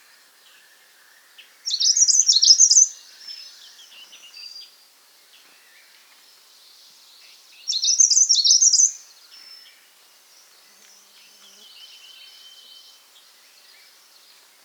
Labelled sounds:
Davison's Leaf Warbler (Phylloscopus intensior)
- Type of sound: song